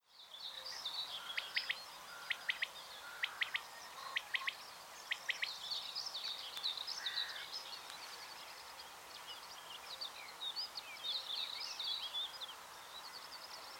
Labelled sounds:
Common Quail (Coturnix coturnix)
- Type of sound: song
- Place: Groß-Gerau (near Riedstadt), Darmstadt, Hessen, Germany
- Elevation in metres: 90
- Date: 2020-05-08 08:00
- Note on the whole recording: high pass filter, sections cut out